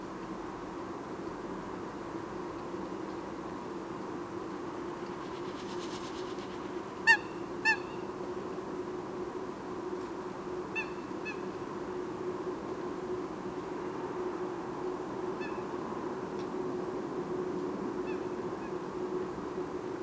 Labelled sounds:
Eurasian Coot (Fulica atra)
- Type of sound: nocturnal flight call
- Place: Savigny-sur-Orge, Essonne, Île-de-France, France
- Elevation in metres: 50
- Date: 2018-05-23 00:24
- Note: In the beginning, wing beats by the bird. After, calls